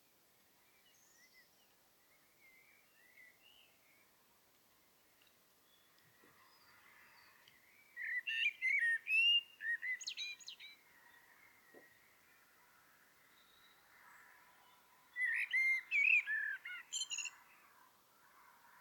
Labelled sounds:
Common Blackbird (Turdus merula)
- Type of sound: song